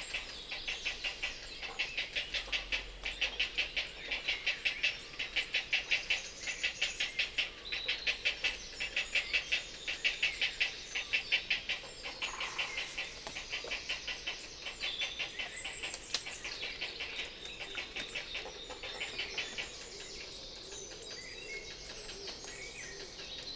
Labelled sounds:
Grey Heron (Ardea cinerea)